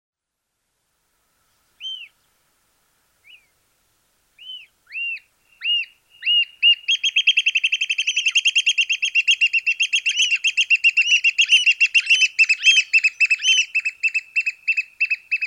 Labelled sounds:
American Oystercatcher (Haematopus palliatus)
- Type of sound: call, song
- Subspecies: palliatus
- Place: Estuario arroyo Maldonado, Maldonado, Uruguay
- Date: 2005-02-15